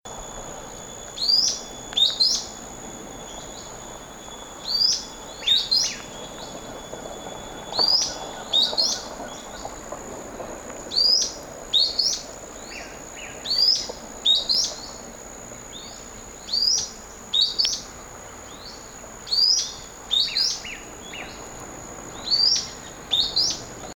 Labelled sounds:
Ochre-cheeked Spinetail (Synallaxis scutata)
- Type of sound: song
- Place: Laguna Volcanes, Santa Cruz, Bolivia
- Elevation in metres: 1100
- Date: 2019-09-23 10:37